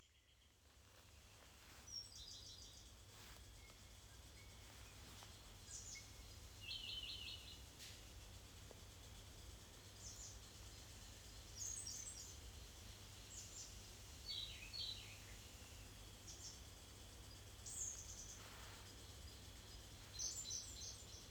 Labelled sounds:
Siberian Blue Robin (Larvivora cyane)
- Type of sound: song
- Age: adult
- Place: 怀北庄 (near Beijing), Bei Jing Shi, China
- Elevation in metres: 90
- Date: 2022-05-21 06:52